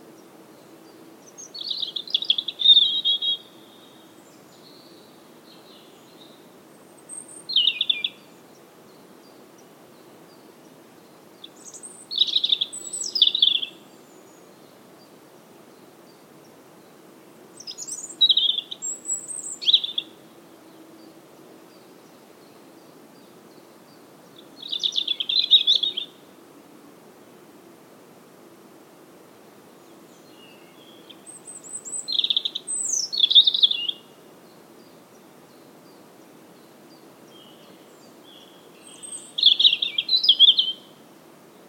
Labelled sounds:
European Robin (Erithacus rubecula)
- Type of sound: song